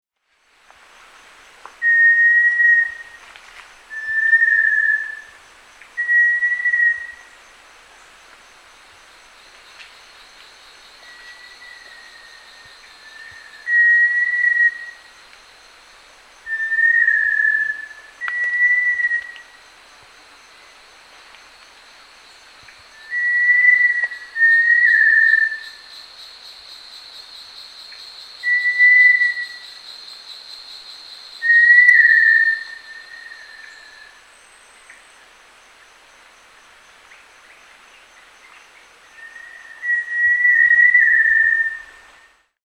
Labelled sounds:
Little Tinamou (Crypturellus soui)
- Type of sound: song
- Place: RNA El Paujil, Santander, Colombia
- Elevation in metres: 310
- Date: 2011-02-02 15:30